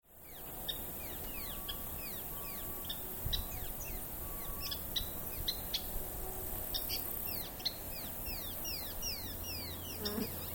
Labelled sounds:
Western Kingbird (Tyrannus verticalis)
- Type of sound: begging call, call
- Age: adult, juvenile
- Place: Austin, Travis County, Texas, United States
- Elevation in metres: 130
- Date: 2020-07-17 08:45